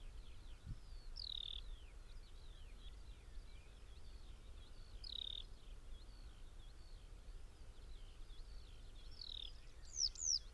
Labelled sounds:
Western Yellow Wagtail (Motacilla flava)